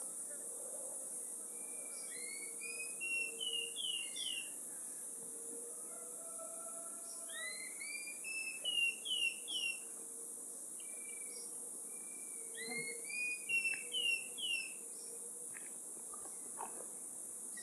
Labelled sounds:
Olivaceous Woodcreeper (Sittasomus griseicapillus)
- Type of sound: song
- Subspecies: amazonus
- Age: adult
- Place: Quebrada Upaquihua (Tarapoto) San Martin, Peru
- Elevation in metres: 420
- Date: 2022-11-08 10:15